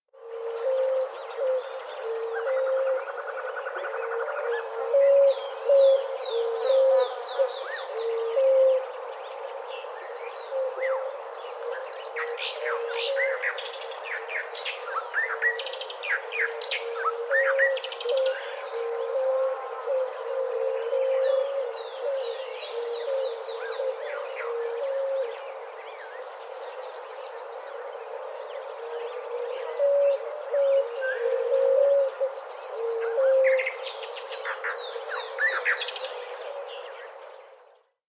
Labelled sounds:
West Peruvian Dove (Zenaida meloda)
- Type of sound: song
- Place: Machalilla NP, Manabí, Ecuador
- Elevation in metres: 0
- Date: 1993-12-30 07:00
- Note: ID certainty 100%. (Archiv. tape 24 side A track 24 seq. B)